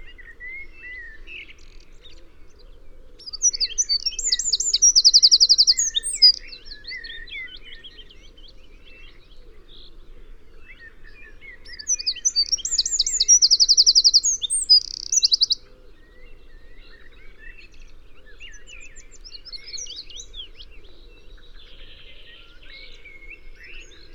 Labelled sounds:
Eurasian Wren (Troglodytes troglodytes)
- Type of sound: song